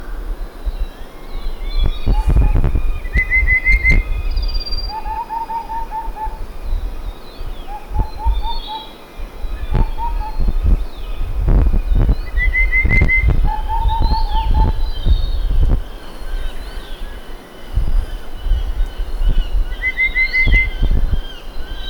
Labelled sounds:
Peregrine Falcon (Falco peregrinus)
- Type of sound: call
- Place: Taiwan, Kaohsiung City
- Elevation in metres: 1300
- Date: 2021-06-17 05:34